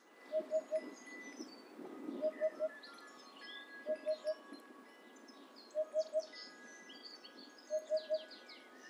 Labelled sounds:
Eurasian Hoopoe (Upupa epops)
- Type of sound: song
- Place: Dahme-Spreewald (near Heidesee), Brandenburg, Germany
- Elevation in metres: 40
- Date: 2021-05-03 13:53